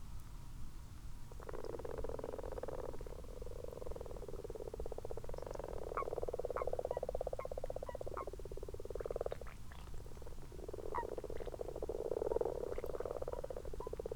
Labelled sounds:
Common Frog (Rana temporaria)
- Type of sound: advertisement call